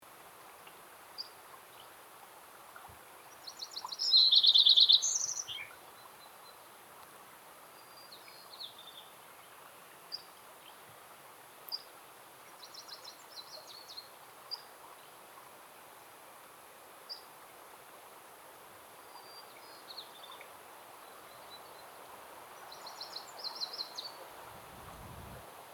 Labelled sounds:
Lincoln's Sparrow (Melospiza lincolnii)
- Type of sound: song
- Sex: male
- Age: adult
- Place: Markleeville, Alpine County, California, United States
- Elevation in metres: 2400
- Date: 2022-07-03 09:00
- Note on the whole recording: About 10m away up in wet meadow with willows amidst conifer forest